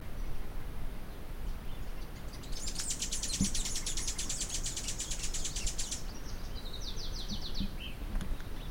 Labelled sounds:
Piura Hemispingus (Sphenopsis piurae)
- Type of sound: song
- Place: East of Sozoranga, towards Utuana, on route 69, Loja, Ecuador
- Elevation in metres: 2100
- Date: 2020-02-07 14:30